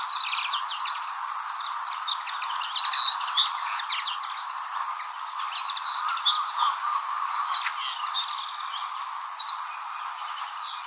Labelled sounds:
Common Linnet (Linaria cannabina)
- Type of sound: song